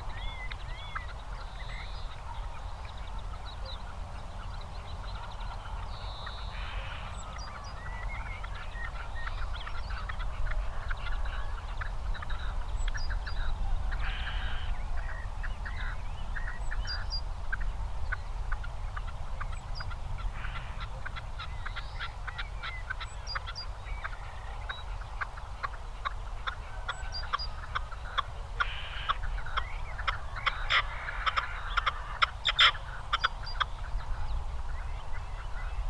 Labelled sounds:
Red-legged Partridge (Alectoris rufa)